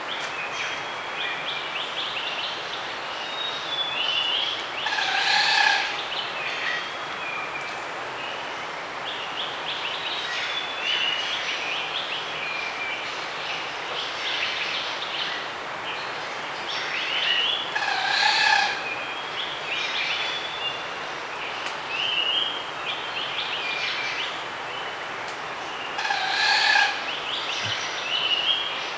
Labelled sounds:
African Broadbill (Smithornis capensis)
- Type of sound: song